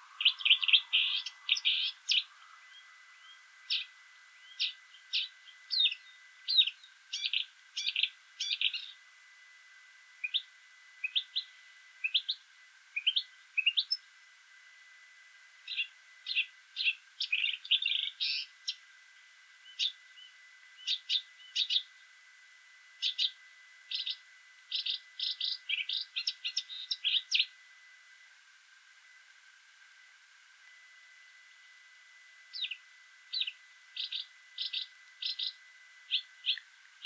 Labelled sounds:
Marsh Warbler (Acrocephalus palustris)
- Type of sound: song